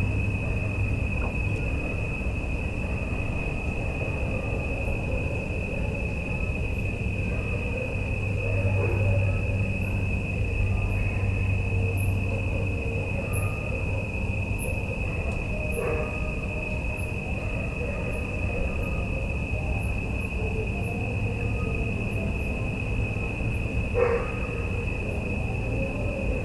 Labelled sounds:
Eurasian Scops Owl (Otus scops)
- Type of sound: song